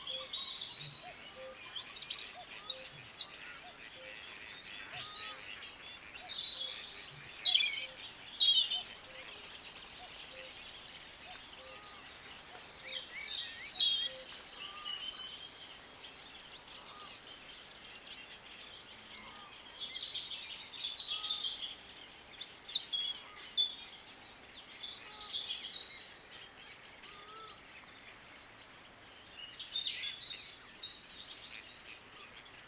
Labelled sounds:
European Robin (Erithacus rubecula)
- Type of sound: song